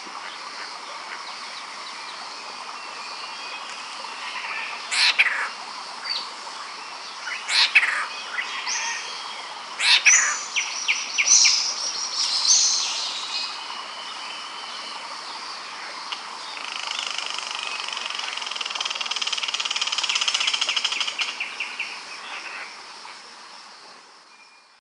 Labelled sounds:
Squirrel Cuckoo (Piaya cayana)